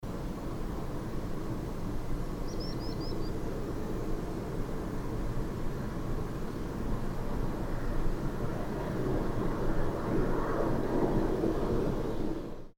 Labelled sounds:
Common Sandpiper (Actitis hypoleucos)
- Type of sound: nocturnal flight call
- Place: Pihlajamäki, Helsinki, Uusimaa, Finland
- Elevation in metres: 40
- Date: 2021-09-10 01:26